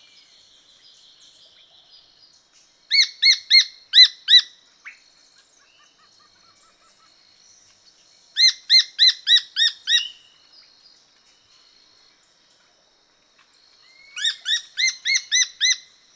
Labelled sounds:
Black-billed Treehunter (Thripadectes melanorhynchus)
- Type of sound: Song